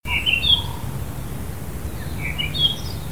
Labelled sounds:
Cape Robin-Chat (Cossypha caffra)
- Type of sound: call
- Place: Kastanjeberg, Stellenbosch, Cape Winelands, Western Cape, South Africa
- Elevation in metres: 260
- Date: 2016-01-20 08:30
- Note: This call was recorded in the natural Fynbos patch on a Stellenbosch Farm on 20 January 2016